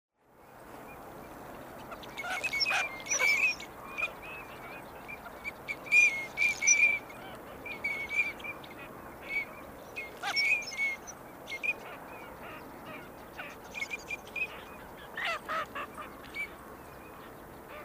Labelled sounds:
Green-winged Teal (Anas carolinensis)
- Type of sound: call
- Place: Arcata Marsh, Humboldt County, California, United States
- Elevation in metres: 0
- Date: 2017-01-28 13:18